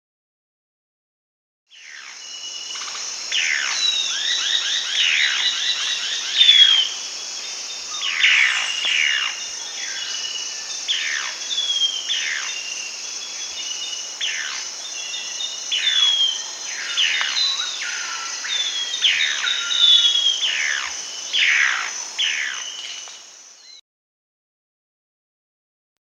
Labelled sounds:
White-cheeked Antbird (Gymnopithys leucaspis)
- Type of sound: call
- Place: Sabalillo, Loreto, Peru
- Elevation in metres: 100
- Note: Following army ant swarm